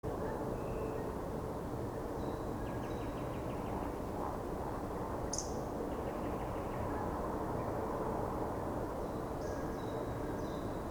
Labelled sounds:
Eurasian Woodcock (Scolopax rusticola)
- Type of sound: flight call
- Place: Cheboksary, Gorod Cheboksary, Chuvashia, Russian Federation
- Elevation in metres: 160
- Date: 2020-05-05 02:00